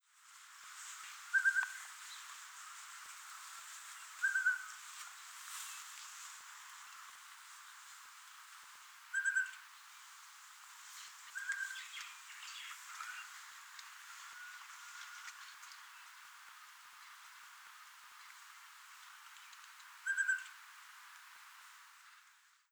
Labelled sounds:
Bokmakierie (Telophorus zeylonus)
- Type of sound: call
- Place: Karas Region, Namibia
- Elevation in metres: 1300
- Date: 2023-08-15 15:23